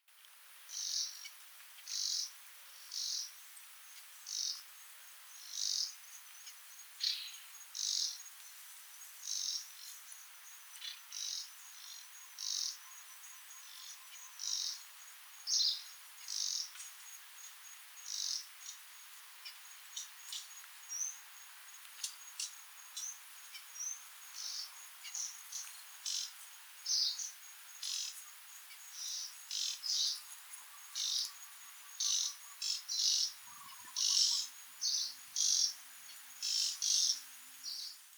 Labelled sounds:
Taiga Flycatcher (Ficedula albicilla)
- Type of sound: call
- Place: Phou Phanang (Tun Wealth), Vientiane Prefecture, Laos
- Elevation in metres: 180
- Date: 2020-12-04 09:30
- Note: 2-3 birds calling